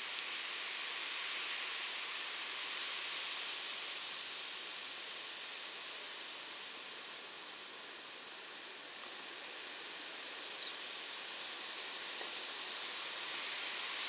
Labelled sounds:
Spotted Flycatcher (Muscicapa striata)